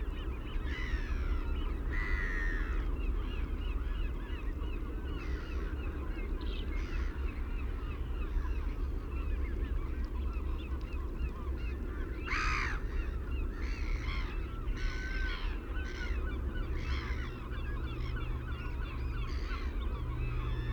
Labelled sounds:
Black-headed Gull (Chroicocephalus ridibundus)